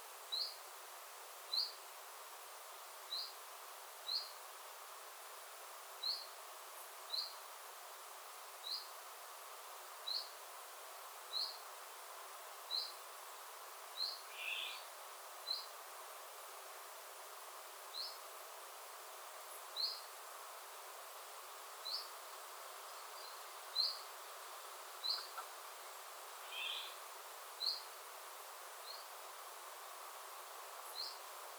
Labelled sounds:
Common Chiffchaff (Phylloscopus collybita)
- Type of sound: call